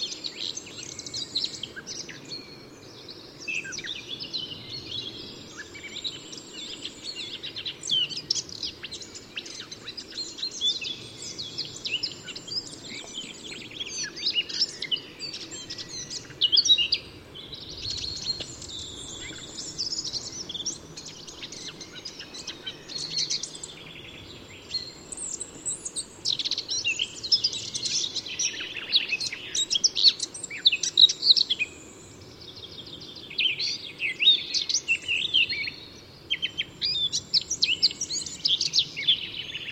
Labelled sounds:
Garden Warbler (Sylvia borin)
- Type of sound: song